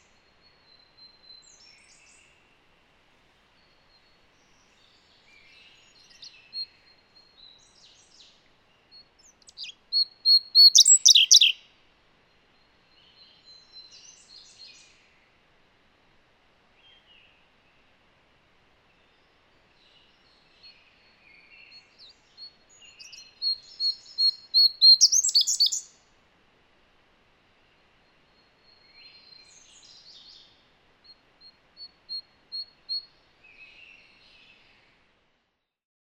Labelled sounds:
Indian Blue Robin (Larvivora brunnea)
- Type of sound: song